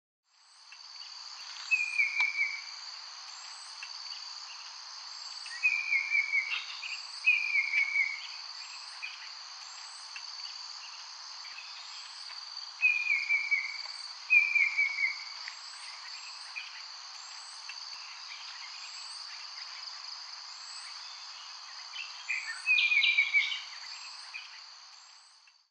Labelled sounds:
Banded Bay Cuckoo (Cacomantis sonneratii)
- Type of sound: song
- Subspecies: sonneratii
- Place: Taman Rimba Kiara, Kuala Lumpur, Malaysia
- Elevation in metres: 50
- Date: 2023-03-17 09:00